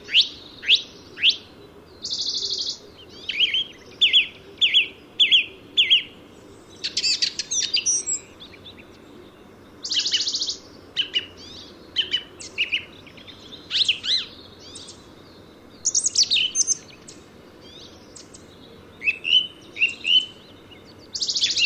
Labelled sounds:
Song Thrush (Turdus philomelos)
- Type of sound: song